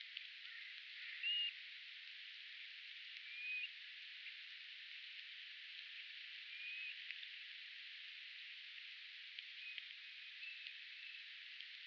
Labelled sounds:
European Golden Plover (Pluvialis apricaria)
- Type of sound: flight call
- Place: Arrondissement de Tulle (near Albussac), Correze, Nouvelle-Aquitaine, France
- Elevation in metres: 500
- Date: 2022-12-13 10:38
- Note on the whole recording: Pluvier doré ou argenté